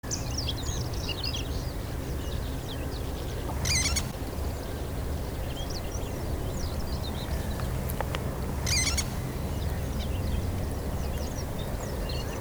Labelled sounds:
Black Tern (Chlidonias niger)
- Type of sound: flight call
- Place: Alatyr, Russian Federation
- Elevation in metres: 80
- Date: 2014-06-20 05:00